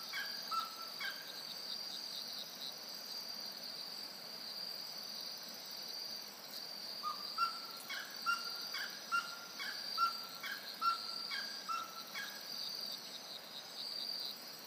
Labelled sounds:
Grey-cowled Wood Rail (Aramides cajaneus)
- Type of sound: song